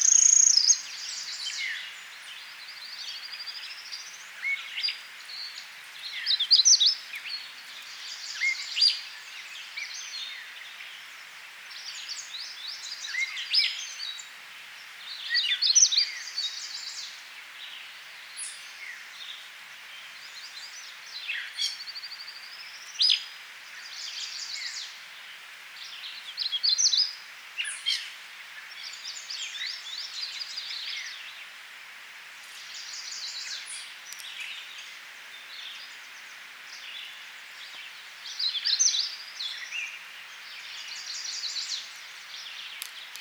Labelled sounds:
Magnolia Warbler (Setophaga magnolia)